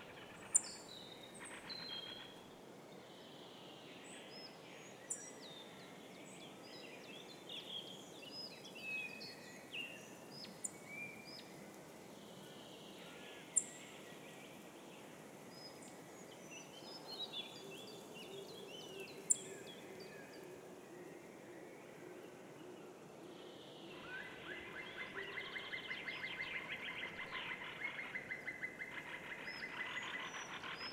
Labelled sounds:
Red-breasted Flycatcher (Ficedula parva)
- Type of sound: song